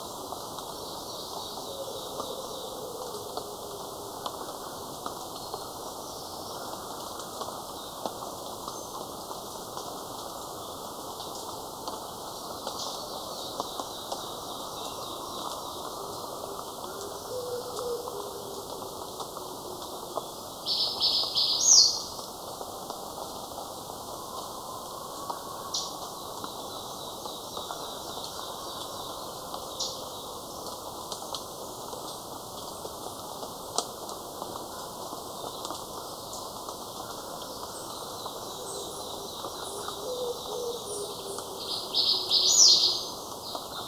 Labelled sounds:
Eastern Bronze-naped Pigeon (Columba delegorguei)
- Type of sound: song